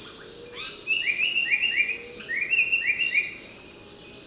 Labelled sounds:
Japanese Paradise Flycatcher (Terpsiphone atrocaudata)
- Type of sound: song
- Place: Orchid Island, Taiwan
- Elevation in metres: 60
- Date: 2020-04-21 07:00